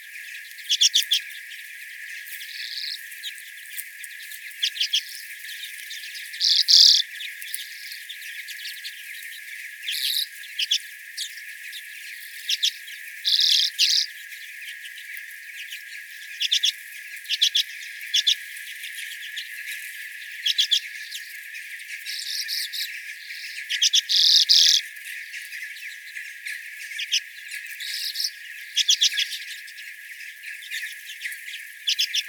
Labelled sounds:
Common Redpoll (Acanthis flammea)